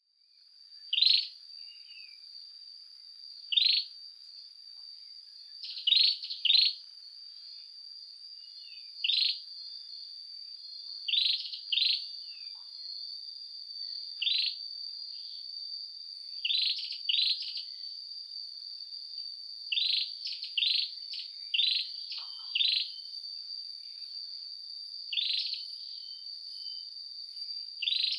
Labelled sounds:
Dark-necked Tailorbird (Orthotomus atrogularis)
- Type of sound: duet, song
- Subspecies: nitidus
- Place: Nong Pen (track north), Vientiane Prefecture, Laos
- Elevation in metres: 180
- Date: 2023-05-20 07:15